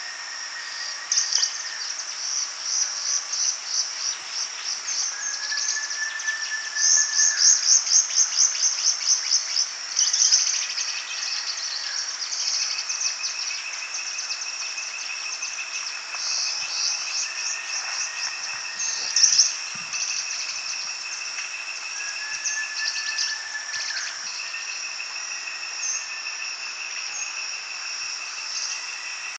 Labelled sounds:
White-eyed Stipplethroat (Epinecrophylla leucophthalma)
- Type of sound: call
- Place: Igarapé Chandless-chá, Parque Estadual Chandless, Manuel Urbano, Acre, Brazil
- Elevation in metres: 200
- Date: 2008-02-22 9:50
- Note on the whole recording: DCB 608-4, during agonistic encounter